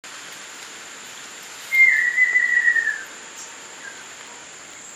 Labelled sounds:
Buff-throated Woodcreeper (Xiphorhynchus guttatus)
- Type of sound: alarm call
- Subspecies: guttatoides
- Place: Varjão, Goiás, Brazil
- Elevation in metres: 600
- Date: 2018-01-03 11:10